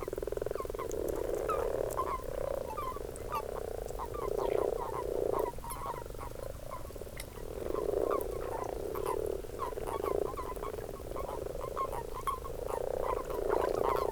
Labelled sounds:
Common Frog (Rana temporaria)
- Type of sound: advertisement call